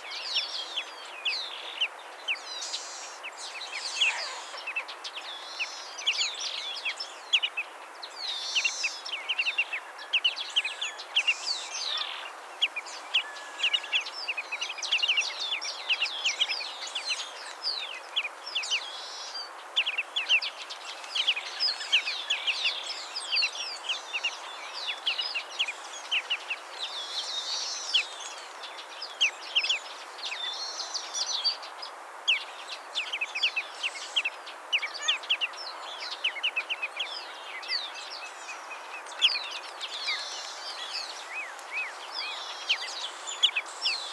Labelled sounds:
Lesser Yellowlegs (Tringa flavipes)